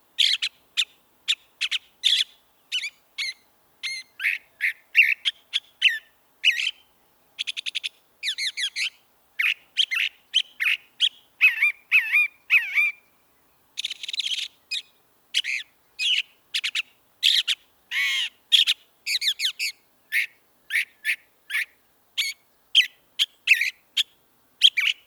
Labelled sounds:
California Thrasher (Toxostoma redivivum)
- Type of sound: song